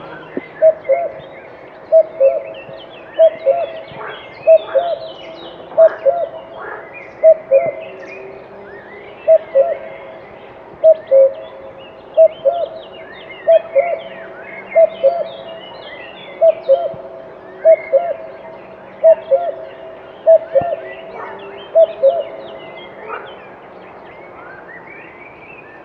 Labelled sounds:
Common Cuckoo (Cuculus canorus)
- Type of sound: song, stiffled song
- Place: Zommange, Moselle, Grand Est, France
- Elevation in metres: 220
- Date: 2017-06-04 18:00